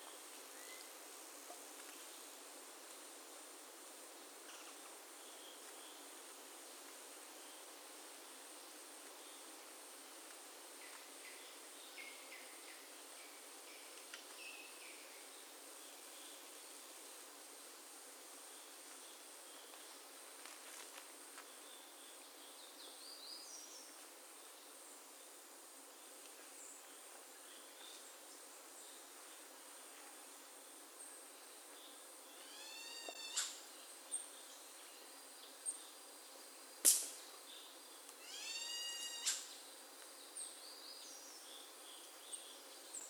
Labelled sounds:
White-throated Woodcreeper (Xiphocolaptes albicollis)